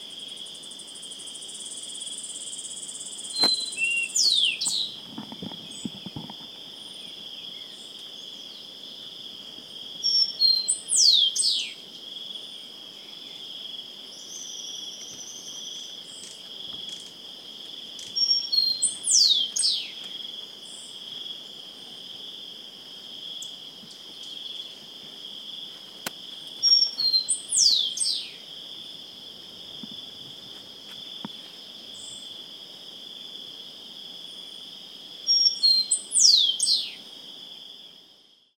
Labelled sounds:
Rufous-collared Sparrow (Zonotrichia capensis)
- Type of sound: song